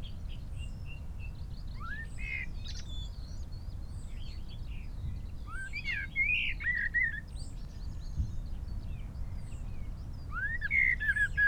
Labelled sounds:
Common Blackbird (Turdus merula)
- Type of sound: song